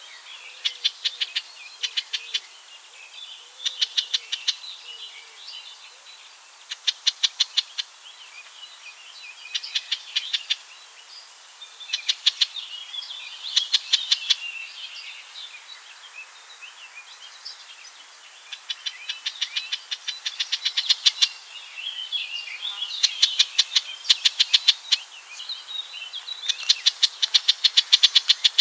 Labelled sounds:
Red-backed Shrike (Lanius collurio)
- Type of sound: alarm call, call
- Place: Kiesgrube Memming/Egelsee, Hofstetten near Landsberg/Lech, Oberbayern, Bayern, Germany
- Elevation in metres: 700
- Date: 2022-06-22 07:10